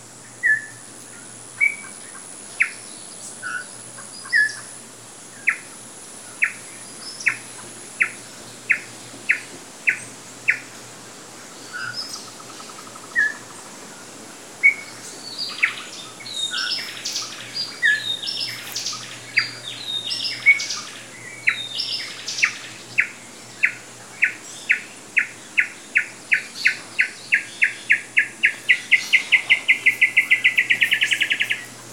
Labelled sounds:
Black-striped Sparrow (Arremonops conirostris)
- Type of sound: song
- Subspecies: striaticeps
- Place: Los Chiles, Provincia de Alajuela, Costa Rica
- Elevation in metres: 40
- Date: 2019-07-18 08:10